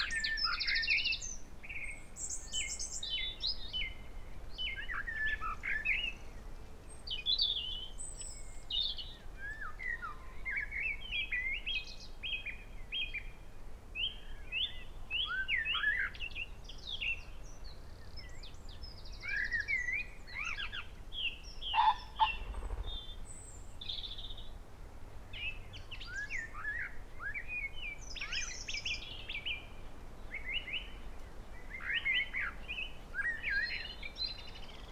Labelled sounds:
Common Blackbird (Turdus merula)
- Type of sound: song